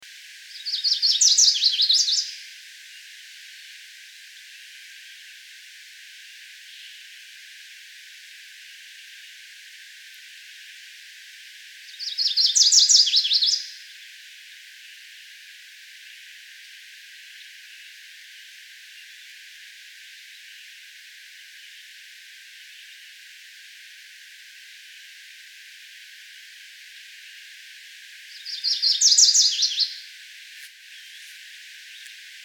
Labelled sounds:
Chestnut-sided Warbler (Setophaga pensylvanica)
- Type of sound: song
- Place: St. Johns College, Stearns Co., Minnesota, United States
- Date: 2007-06-10 18:20